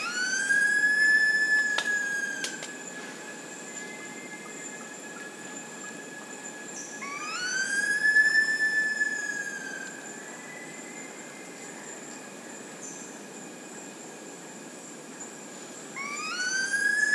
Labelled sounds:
Philippine Megapode (Megapodius cumingii)
- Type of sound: song